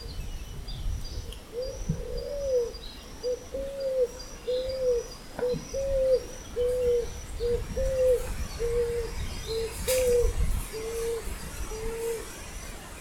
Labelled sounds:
Red-bellied Fruit Dove (Ptilinopus greyi)
- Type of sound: call
- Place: Nusemetu conservation area, Vanuatu
- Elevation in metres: 240
- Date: 2020-09-20 09:00